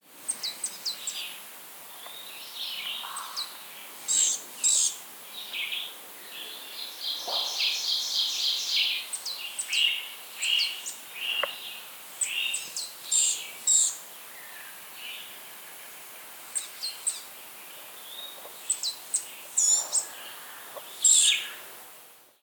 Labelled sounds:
Blue-grey Gnatcatcher (Polioptila caerulea)
- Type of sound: song
- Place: Murphy-Hanrehan Park Reserve, Dakota, Minnesota, United States
- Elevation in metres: 280
- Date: 2011-05-28 09:47